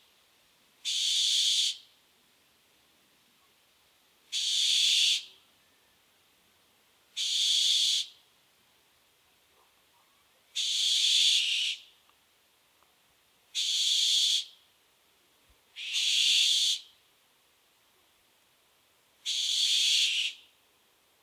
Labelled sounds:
Australian Masked Owl (Tyto novaehollandiae)
- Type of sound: call